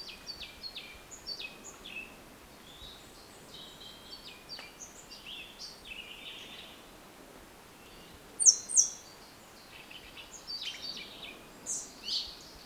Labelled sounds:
Atlas Pied Flycatcher (Ficedula speculigera)